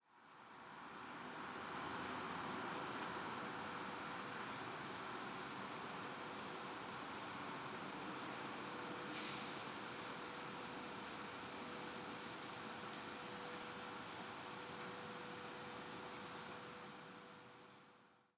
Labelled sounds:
Pale Thrush (Turdus pallidus)
- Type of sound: call, nocturnal flight call
- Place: Tianlin Community, Shanghai, China
- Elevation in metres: 10
- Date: 2022-11-18 04:50